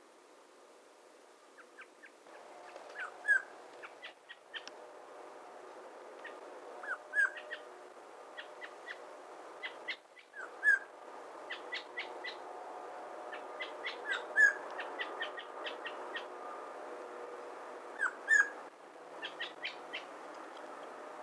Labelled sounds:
Tawny Antpitta (Grallaria quitensis)